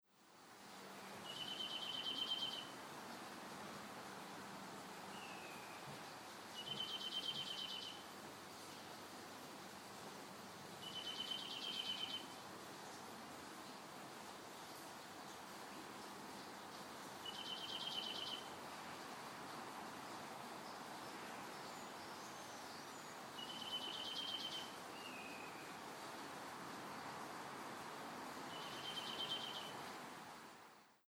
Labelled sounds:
Oak Titmouse (Baeolophus inornatus)
- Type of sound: song
- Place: Orinda, Contra Costa County, California, United States
- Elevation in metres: 160
- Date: 2018-03-04 10:30
- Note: Habitat was a wooded residential area along creek, about 500 ft from a major highway. This song had been heard for about a week, as the bird moved around, foraging